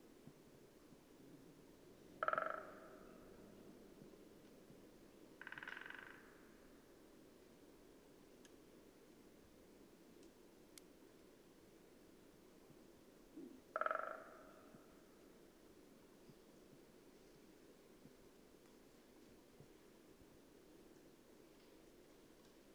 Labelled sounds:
Great Spotted Woodpecker (Dendrocopos major)
- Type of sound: drumming